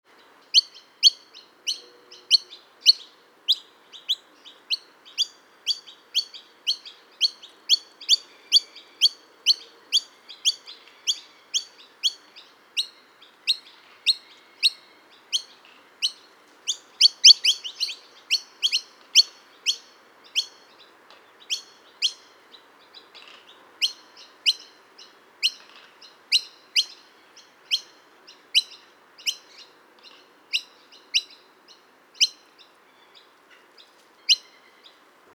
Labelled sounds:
Noisy Miner (Manorina melanocephala)
- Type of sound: call
- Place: Barilla Holiday Park, Cambridge Tas, Australia
- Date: 2012-01-03 17:29